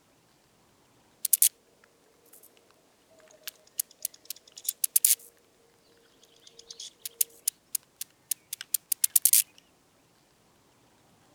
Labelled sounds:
Arcyptera brevipennis
- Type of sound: calling song
- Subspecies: vicheti
- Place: Arrondissement de Lodève (near Aumelas), Hérault, Occitanie, France
- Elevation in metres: 300
- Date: 2023-05-28 16:00